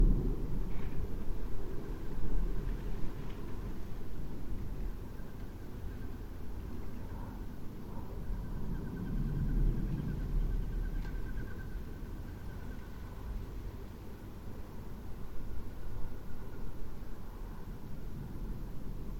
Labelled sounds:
Common Goldeneye (Bucephala clangula)
- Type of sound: nocturnal flight call
- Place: Region Hannover (near Uetze), Niedersachsen, Germany
- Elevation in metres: 60
- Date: 2021-03-21 04:20